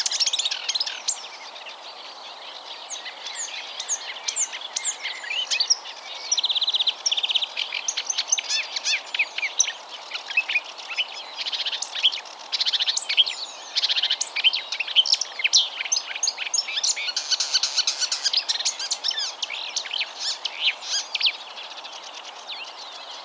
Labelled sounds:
Marsh Warbler (Acrocephalus palustris)
- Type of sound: song